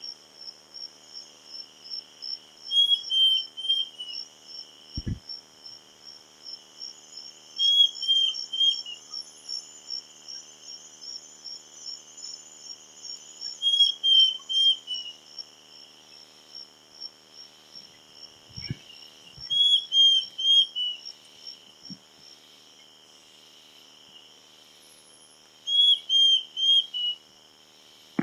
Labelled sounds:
Cordillera Azul Antbird (Myrmoderus eowilsoni)